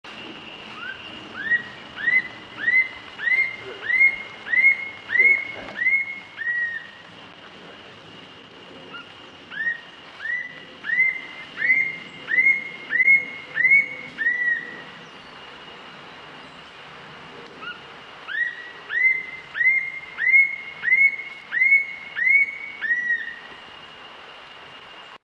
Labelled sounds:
White-eyed Attila (Attila bolivianus)
- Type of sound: song
- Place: Buena Vista (Santa Cruz)., Bolivia
- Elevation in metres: 325